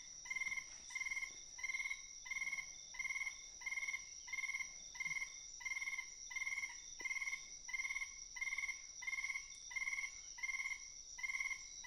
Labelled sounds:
Tatama Tapaculo (Scytalopus alvarezlopezi)
- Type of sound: song